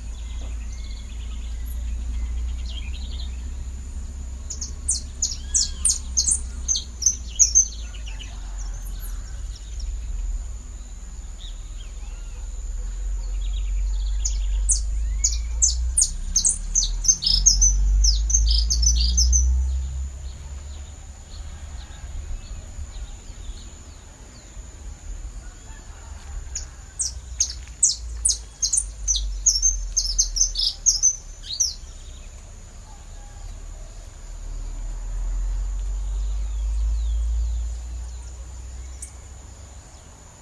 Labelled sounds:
Saffron Finch (Sicalis flaveola)
- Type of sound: song